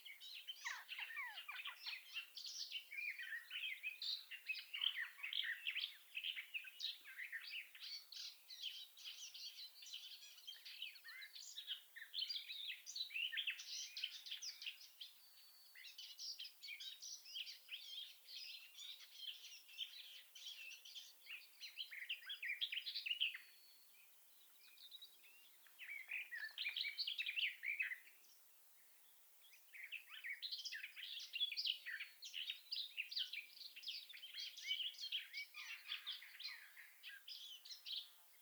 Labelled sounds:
Garden Warbler (Sylvia borin)
- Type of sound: song